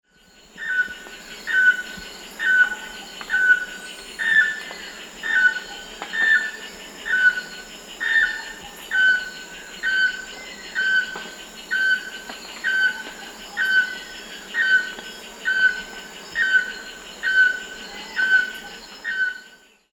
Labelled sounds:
Choco Toucan (Ramphastos brevis)
- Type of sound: song
- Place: Esmeraldas: Awacachi Biological Corridor, Río Tululví area, Ecuador
- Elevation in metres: 320